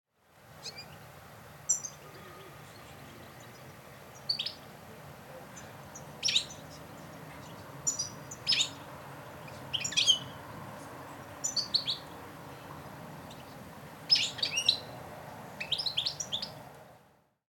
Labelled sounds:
European Goldfinch (Carduelis carduelis)
- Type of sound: call
- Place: Cordes-sur-Ciel, Tarn, Occitanie, France
- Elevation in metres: 280
- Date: 2022-01-29 16:00